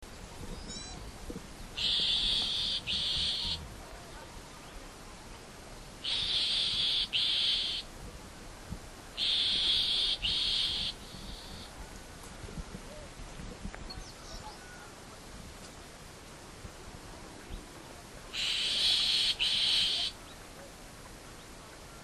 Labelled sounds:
Northern Fiscal (Lanius humeralis)
- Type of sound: call
- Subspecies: humeralis
- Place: Gwassi Hills, Kenya
- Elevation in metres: 1800
- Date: 2011-01-19 09:00
- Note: possibly a begging juvenile